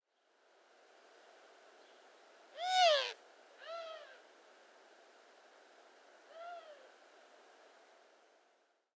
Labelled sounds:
Eurasian Collared Dove (Streptopelia decaocto)
- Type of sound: flight call
- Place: Tychy Hetmańska (near Tychy), Tychy, śląskie, Poland
- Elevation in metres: 260
- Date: 2021-06-20 06:12